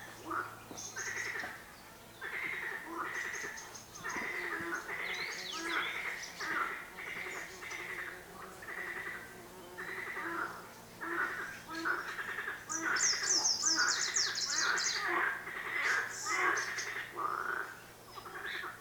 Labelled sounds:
Greenish Warbler (Phylloscopus trochiloides)
- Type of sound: song